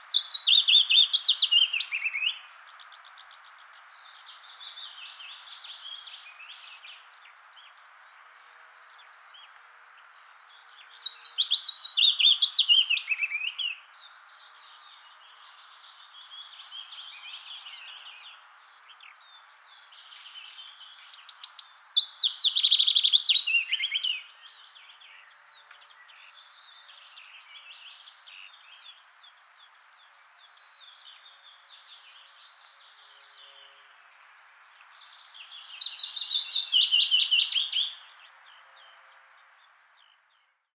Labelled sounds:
Willow Warbler (Phylloscopus trochilus)
- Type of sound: song